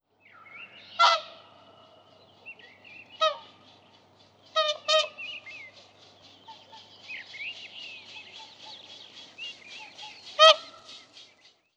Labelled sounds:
Whooper Swan (Cygnus cygnus)
- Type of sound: flight call, wing beats
- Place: Stöcke, Umeå, Västerbottens län, Sweden
- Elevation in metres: 40
- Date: 2021-04-17 06:30